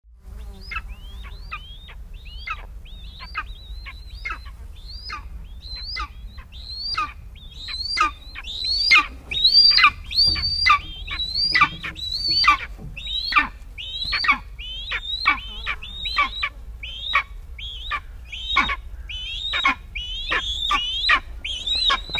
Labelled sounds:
Eastern Imperial Eagle (Aquila heliaca)
- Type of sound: begging call, call, flight call
- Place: Kiskunhalas, Kiskunhalas District, Bács-Kiskun, Hungary
- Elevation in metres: 130
- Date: 2020-08-14 08:00